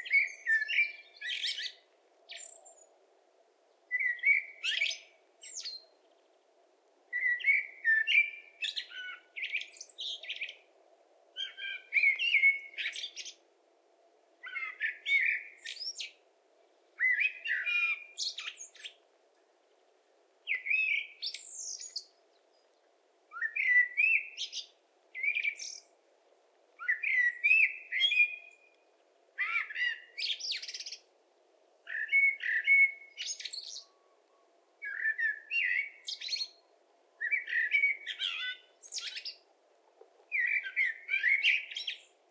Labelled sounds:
Common Blackbird (Turdus merula)
- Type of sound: song